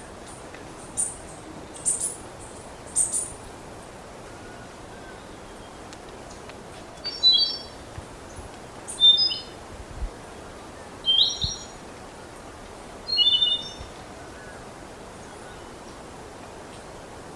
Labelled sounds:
Andean Solitaire (Myadestes ralloides)
- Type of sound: song